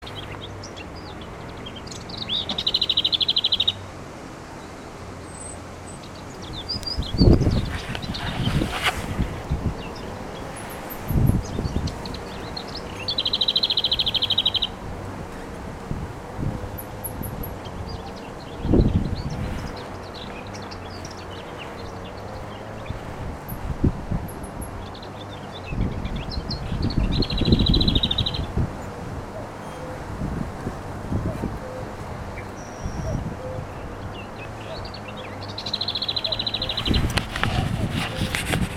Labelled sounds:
Lesser Whitethroat (Curruca curruca)
- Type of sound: song
- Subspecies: curruca
- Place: Viktoriya, gorod Cheboksary, Chuvashia, Russian Federation
- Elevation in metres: 120
- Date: 2018-05-18 08:00